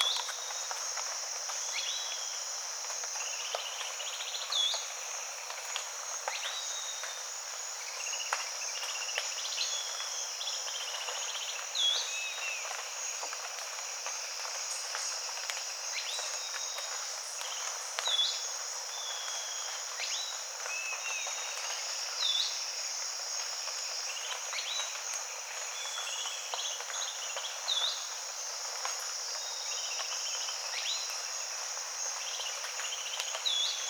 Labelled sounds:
Amazonian Scrub Flycatcher (Sublegatus obscurior)